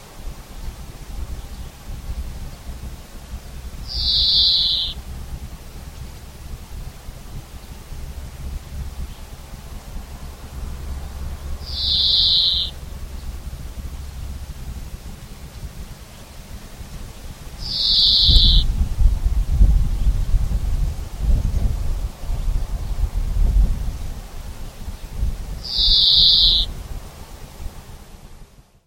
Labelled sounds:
European Greenfinch (Chloris chloris)
- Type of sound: call